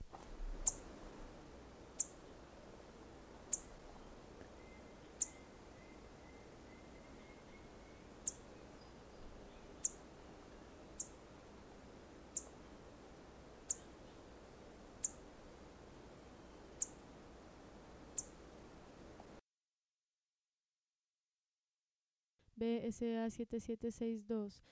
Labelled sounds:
Buff-tailed Coronet (Boissonneaua flavescens)
- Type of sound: call
- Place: La Cristalina, Aranzazu, Caldas, Colombia
- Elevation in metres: 3100
- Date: 2002-02-22